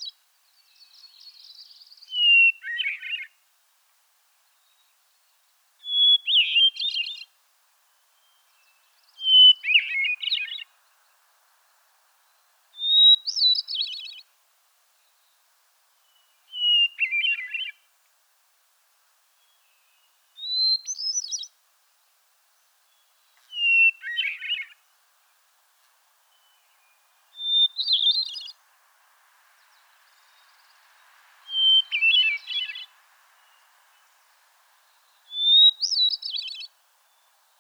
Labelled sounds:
Hermit Thrush (Catharus guttatus)
- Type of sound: song